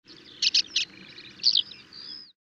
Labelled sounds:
Greater Short-toed Lark (Calandrella brachydactyla)
- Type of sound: call
- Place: Limouse / RN Coussouls de Crau, France
- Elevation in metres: 20
- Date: 2011-05-17